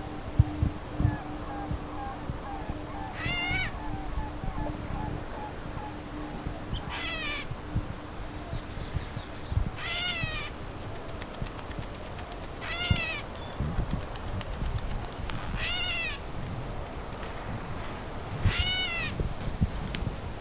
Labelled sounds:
Grey Catbird (Dumetella carolinensis)
- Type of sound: call